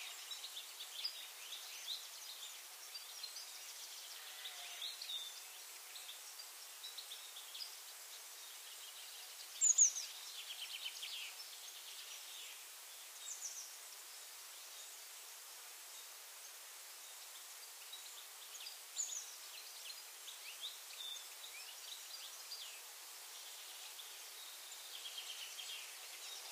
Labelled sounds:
European Goldfinch (Carduelis carduelis)